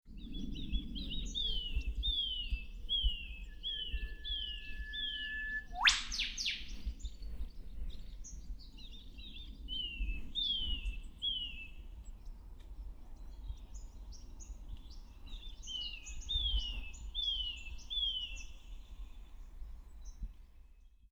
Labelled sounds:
Shining Bronze Cuckoo (Chrysococcyx lucidus)
- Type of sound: call
- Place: Royal National Park, New South Wales, Australia
- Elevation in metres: 30
- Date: 2014-08-09 10:30